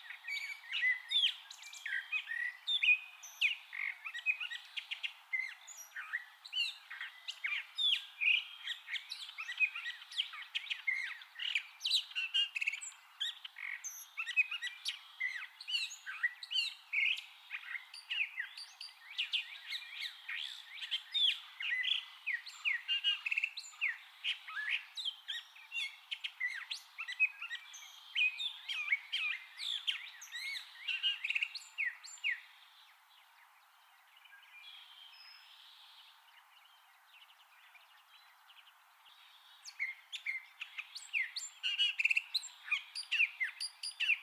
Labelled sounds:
Long-billed Thrasher (Toxostoma longirostre)